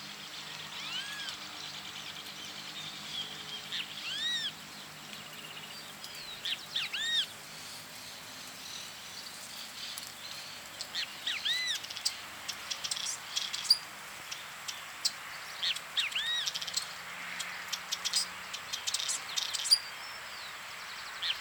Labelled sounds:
Dinelli's Doradito (Pseudocolopteryx dinelliana)
- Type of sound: song